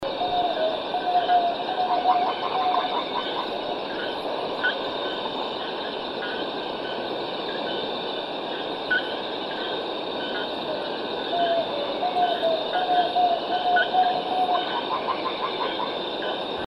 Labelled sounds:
Guadalcanal Owl (Athene granti)
- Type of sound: song
- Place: Chupukama Ridge Guadalcanal 1320m, Solomon Islands
- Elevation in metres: 1300
- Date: 2015-09-12 21:12
- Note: Sometimes split as Guadalcanal Boobook. [Thanks to AMNH for allowing me to join their CEPF-funded expedition]